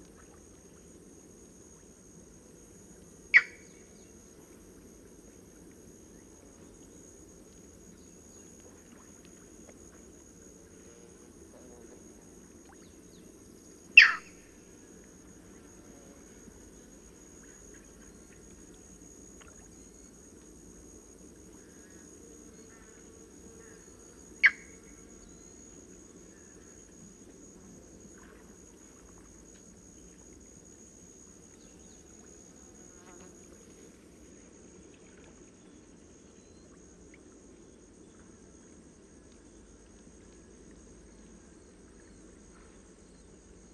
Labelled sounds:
Green Heron (Butorides virescens)
- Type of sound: call
- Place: Scrub Ridge Trail, Merritt Island NWR, Brevard County, Florida, United States
- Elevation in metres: 0
- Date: 2013-08-06 08:51
- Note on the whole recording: perched on dead palm overlooking marsh, perhaps annoyed by my presence